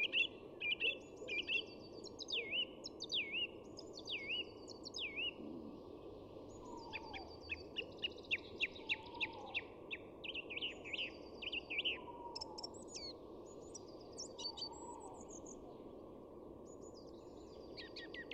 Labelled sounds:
Tawny Owl (Strix aluco)
- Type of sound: song